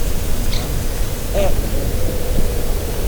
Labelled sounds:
American White Ibis (Eudocimus albus)
- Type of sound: call, flight call
- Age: adult
- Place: Topolobampo, Ahome, Sinaloa, Mexico
- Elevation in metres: 40
- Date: 2020-06-17 07:00